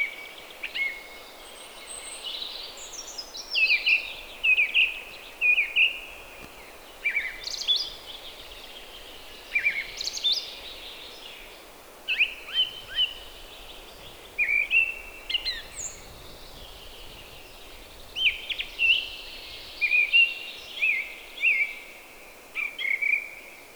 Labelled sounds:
Song Thrush (Turdus philomelos)
- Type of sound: song